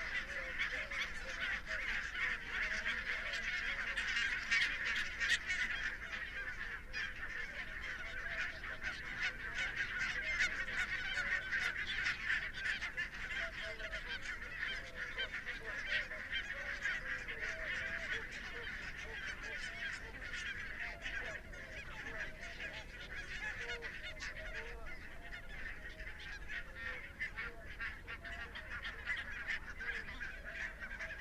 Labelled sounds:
Barnacle Goose (Branta leucopsis)